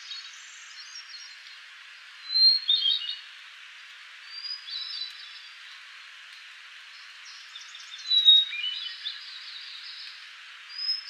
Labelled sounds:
Hermit Thrush (Catharus guttatus)
- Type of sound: song